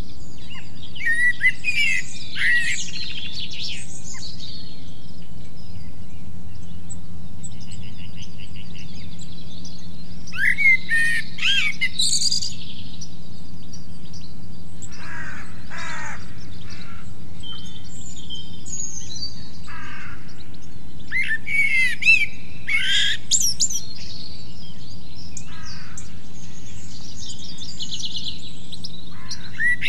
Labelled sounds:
Common Blackbird (Turdus merula)
- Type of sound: song